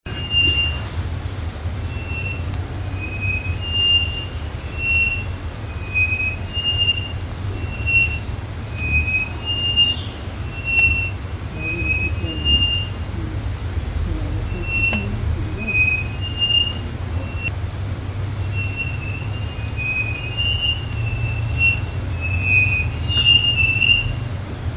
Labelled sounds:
Chestnut-breasted Wren (Cyphorhinus thoracicus)
- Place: Cali, Valle del Cauca, Colombia
- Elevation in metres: 2000
- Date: 2023-04-07 04:00
- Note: the recording was edited